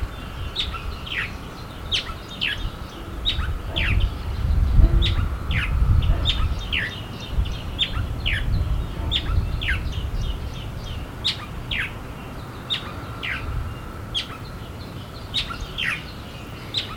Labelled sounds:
San Cristobal Mockingbird (Mimus melanotis)
- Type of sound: song